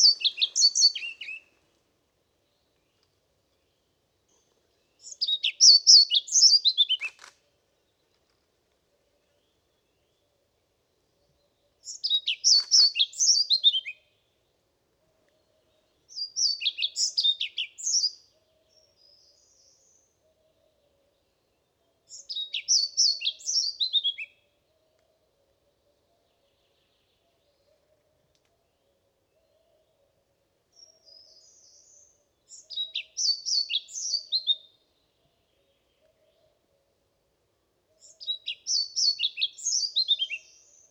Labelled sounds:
European Pied Flycatcher (Ficedula hypoleuca)
- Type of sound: song